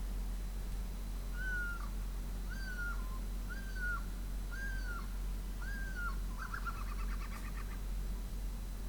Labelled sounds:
Great Spotted Cuckoo (Clamator glandarius)
- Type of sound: nocturnal flight call
- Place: Episkopi, Paphos, Cyprus
- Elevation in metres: 160
- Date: 2024-03-23 00:23